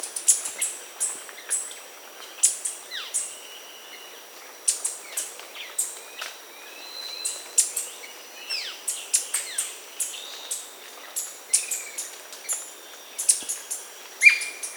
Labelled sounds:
Green-and-gold Tanager (Tangara schrankii)
- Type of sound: call
- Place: Atalaia do Norte, State of Amazonas, Brazil
- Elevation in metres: 80
- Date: 2020-09-20 10:00